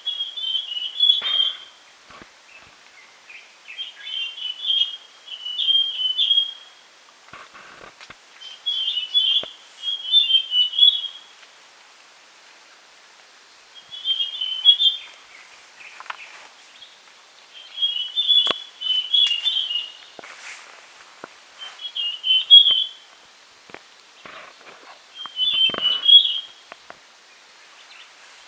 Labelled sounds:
Archer's Ground Robin (Cossypha archeri)
- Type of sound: song